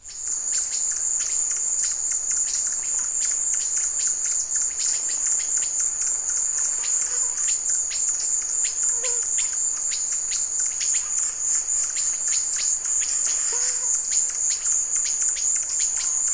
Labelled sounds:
Buff-bellied Hummingbird (Amazilia yucatanensis)
- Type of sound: call
- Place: Felipe Carillo, Quintana Roo, Mexico
- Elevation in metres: 0
- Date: 1998-11-19 09:00
- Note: ID certainty 100%. (Archiv. tape 70 side B track 11 seq. A)